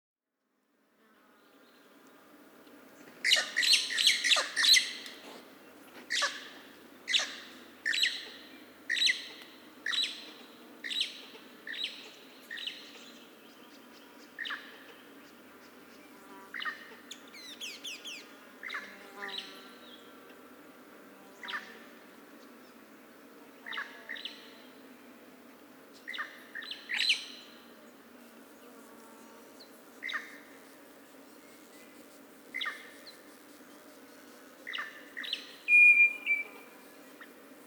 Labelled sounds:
Green Rosella (Platycercus caledonicus)
- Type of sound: call, song
- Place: Lune River, Huon Valley Council, Tasmania, Australia
- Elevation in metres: 50
- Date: 2020-11-18 18:30